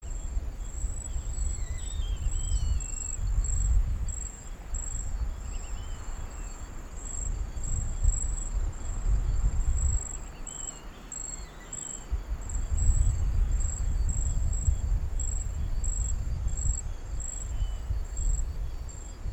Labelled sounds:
West Indian Whistling Duck (Dendrocygna arborea)
- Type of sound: flight call
- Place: Puerto Plata, Dominican Republic
- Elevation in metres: 60
- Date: 2015-01-25 19:00